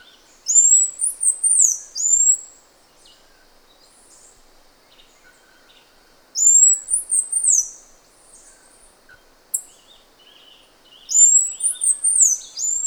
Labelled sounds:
Half-collared Sparrow (Arremon semitorquatus)
- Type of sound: canto